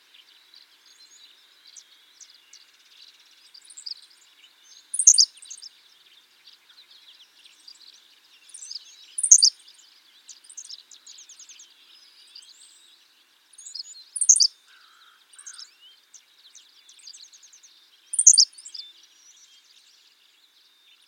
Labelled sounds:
Henslow's Sparrow (Centronyx henslowii)
- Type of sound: song